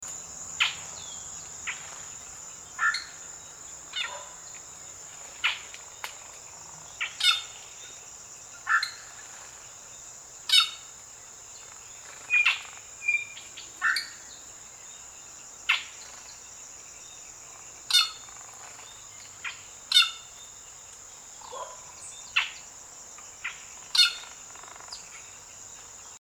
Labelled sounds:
Fork-tailed Drongo (Dicrurus adsimilis)
- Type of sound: call
- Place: Lazy J Ranch, Lusaka, Zambia
- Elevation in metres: 1300
- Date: 2023-12-23